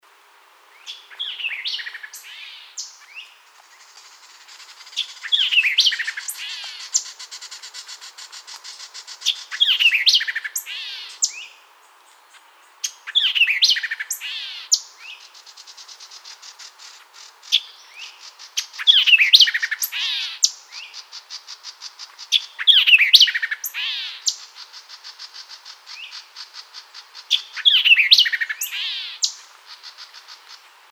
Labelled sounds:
White-eyed Vireo (Vireo griseus)
- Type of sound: alarm call, song
- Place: Glassboro WMA, NJ, United States
- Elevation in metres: 40
- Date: 2012-06-23 07:30